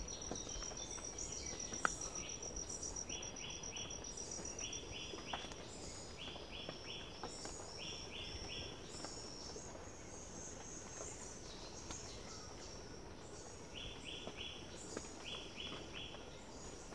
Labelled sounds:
Scaled Antpitta (Grallaria guatimalensis)
- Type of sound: song